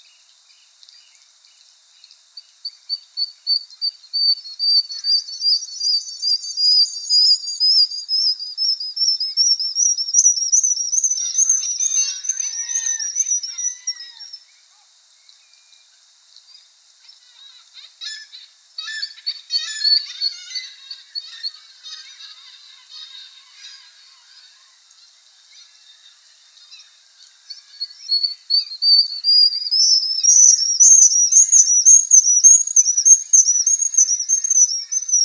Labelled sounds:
Black Guillemot (Cepphus grylle)